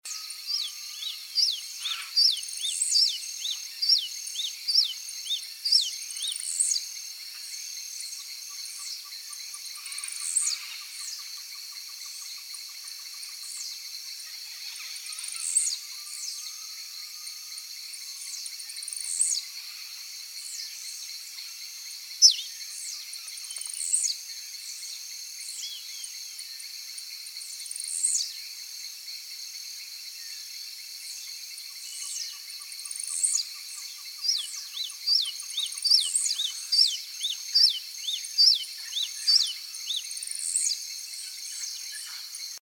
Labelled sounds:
Chestnut-bellied Seedeater (Sporophila castaneiventris)
- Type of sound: call, song
- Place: Noaya, Madre de Dios, Peru
- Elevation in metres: 280
- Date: 2005-11-20 16:00
- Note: Natural song and call from a male about 3m up in tree in second growth beside road